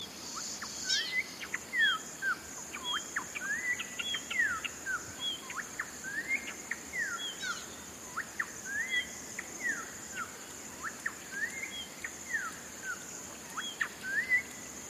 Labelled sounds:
Timor Friarbird (Philemon inornatus)
- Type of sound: song
- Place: Assalaino, Lautem, East Timor
- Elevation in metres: 450
- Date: 2004-11-26 18:00